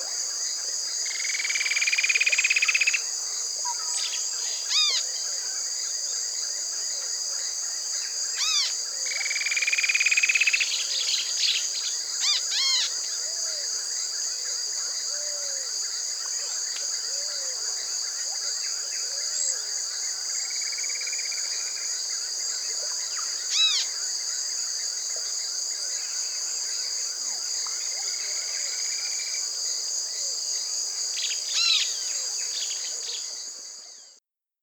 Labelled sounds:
Amazonian Streaked Antwren (Myrmotherula multostriata)